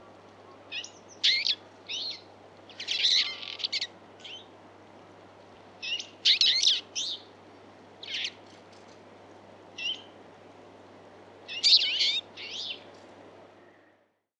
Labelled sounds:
Twite (Linaria flavirostris)
- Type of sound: call
- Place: Lillskärsudden, Västerbottens län, Sweden
- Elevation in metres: 0
- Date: 2021-04-14 12:00